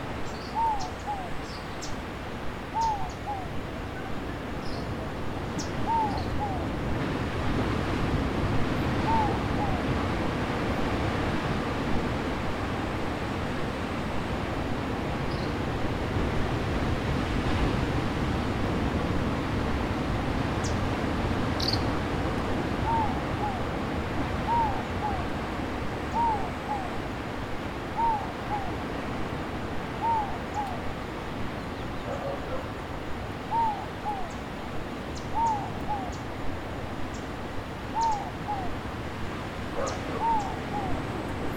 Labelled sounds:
Inca Dove (Columbina inca)
- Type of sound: song